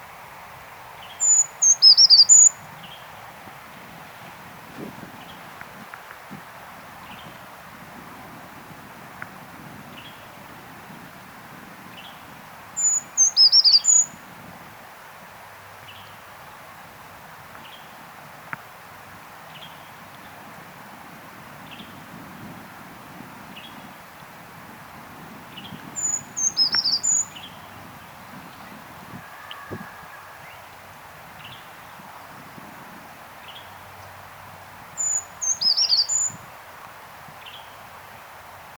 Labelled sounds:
Brown Creeper (Certhia americana)